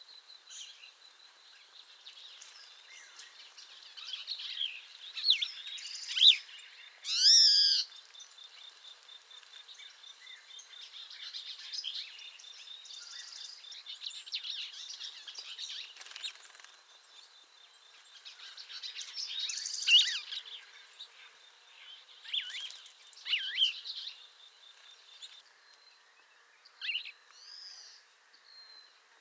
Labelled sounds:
Plumbeous Vireo (Vireo plumbeus)
- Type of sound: song